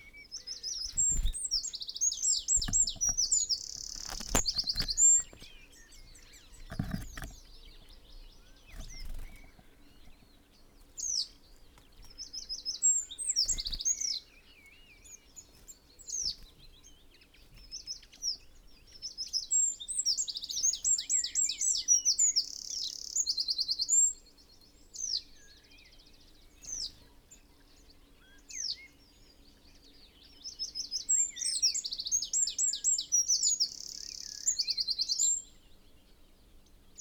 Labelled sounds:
Western Yellow Wagtail (Motacilla flava)